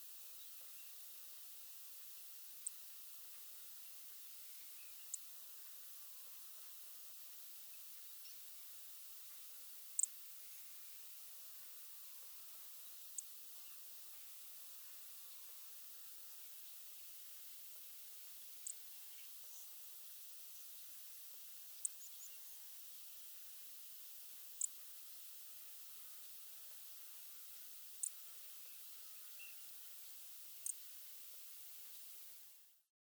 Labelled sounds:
Grasshopper Sparrow (Ammodramus savannarum)
- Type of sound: call